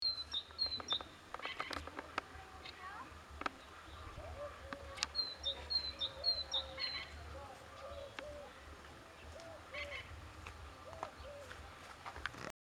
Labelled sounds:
Great Tit (Parus major)
- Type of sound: song
- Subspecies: major
- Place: Toky, Pidvolochys'kyi district, Ternopil's'ka oblast, Ukraine
- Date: 2020-04-21 19:35